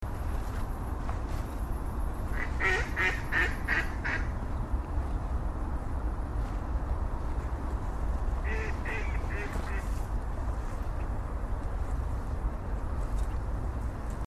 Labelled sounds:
Mallard (Anas platyrhynchos)
- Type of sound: call
- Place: Genneper Parken, Eindhoven, Noord-Brabant, Netherlands
- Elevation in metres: 20
- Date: 2018-09-14 18:51